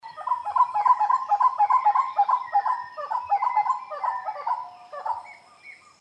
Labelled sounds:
Spot-winged Wood Quail (Odontophorus capueira)
- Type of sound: song
- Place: Rio Preto, Itanhaém, São Paulo, Brazil
- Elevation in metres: 20
- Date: 2016-12-22 05:30